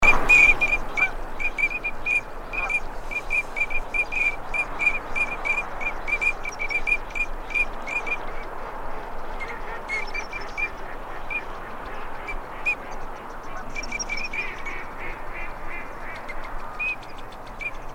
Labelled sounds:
Green-winged Teal (Anas carolinensis)
- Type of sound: call
- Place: Panama Flats, Victoria, British Columbia, Canada
- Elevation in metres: 60
- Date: 2013-02-17 18:00